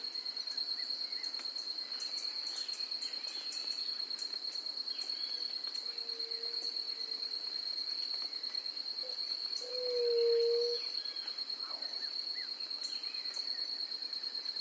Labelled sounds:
White-tipped Dove (Leptotila verreauxi)
- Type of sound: song